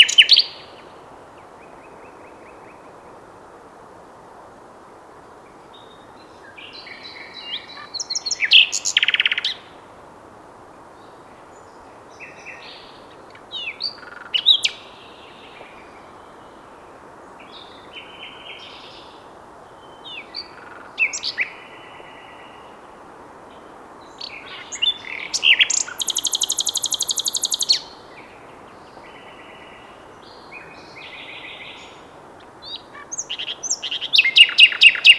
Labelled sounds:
Common Nightingale (Luscinia megarhynchos)
- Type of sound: song